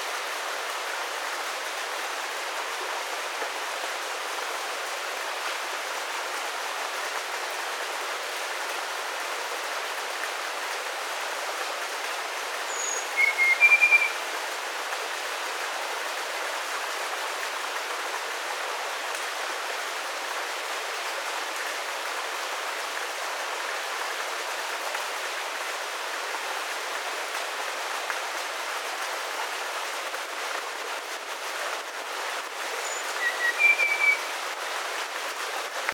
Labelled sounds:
Brown-chested Jungle Flycatcher (Cyornis brunneatus)
- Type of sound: song